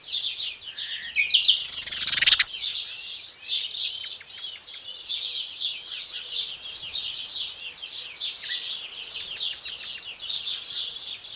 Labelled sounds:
House Sparrow (Passer domesticus)